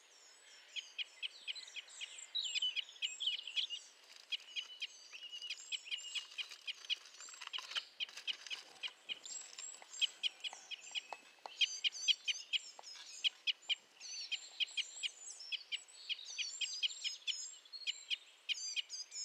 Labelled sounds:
Red Crossbill (Loxia curvirostra)
- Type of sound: alarm call, call, excitement calls, flight call
- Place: Longchaumois, Jura, Bourgogne Franche-Comté, France
- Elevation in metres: 1400
- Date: 2018-06-27 06:30